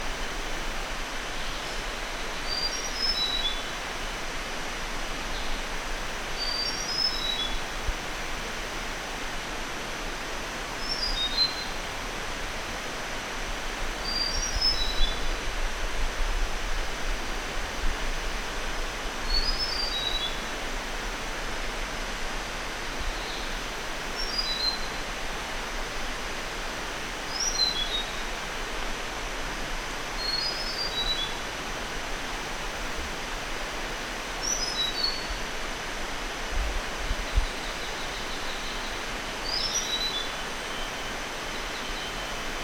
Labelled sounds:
Bornean Blue Flycatcher (Cyornis superbus)
- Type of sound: song
- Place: Tawau Hills Park, Sabah, Malaysia
- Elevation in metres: 266
- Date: 2011-04-11 08:30